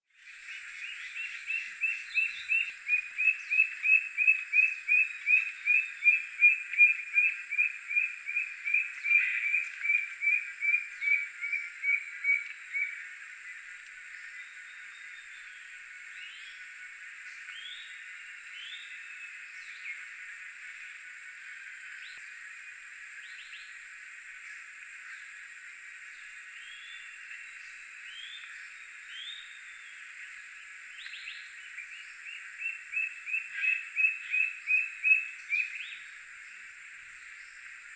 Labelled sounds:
Rufous-capped Nunlet (Nonnula ruficapilla)
- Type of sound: song
- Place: Pilcopata area, Madre de Dios, Peru
- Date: 2009-07-29 14:00
- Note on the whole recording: ID certainty 100%. (Archiv. tape 546 side A track 106 seq. A)